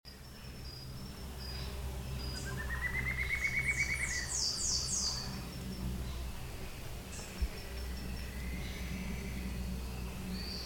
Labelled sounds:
Rusty-breasted Antpitta (Grallaricula ferrugineipectus)
- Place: Vereda Los Bohíos, Hacienda Tintiná, Cuenca río Tapias, Guadual y borde de cañada, Colombia
- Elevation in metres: 830
- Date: 2002-03-02